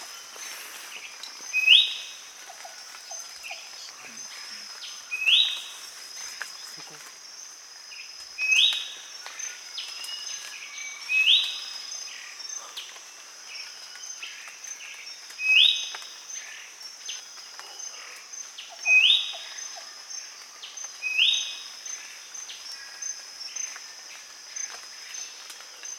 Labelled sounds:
Ferruginous Babbler (Pellorneum bicolor)
- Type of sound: call
- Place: Sabah; Danum Valley Conservation Area, Malaysia
- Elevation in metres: 550
- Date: 2018-02-23 07:00